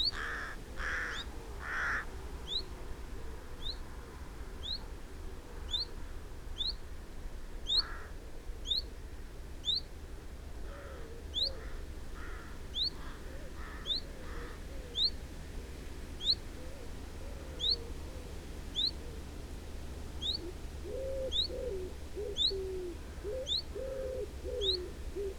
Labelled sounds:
Common Chiffchaff (Phylloscopus collybita)
- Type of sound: call